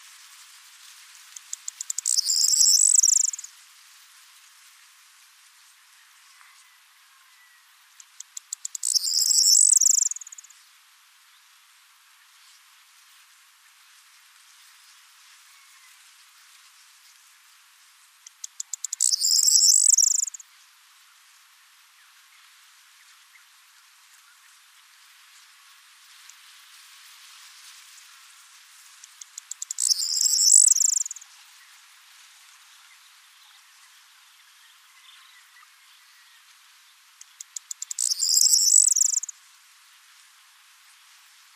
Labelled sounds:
Corn Bunting (Emberiza calandra)
- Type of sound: song
- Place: Oristano, Provincia di Oristano, Sardegna, Italy
- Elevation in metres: 0
- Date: 2017-05-13 17:00